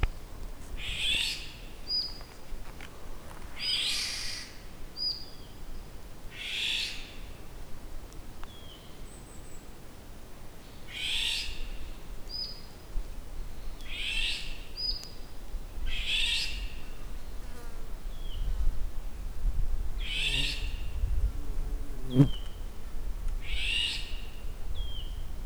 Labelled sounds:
Eurasian Golden Oriole (Oriolus oriolus)
- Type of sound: alarm call